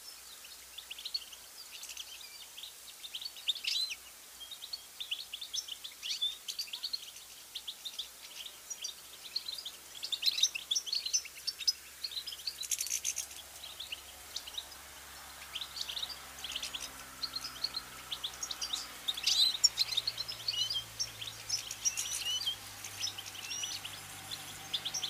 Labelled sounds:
European Goldfinch (Carduelis carduelis)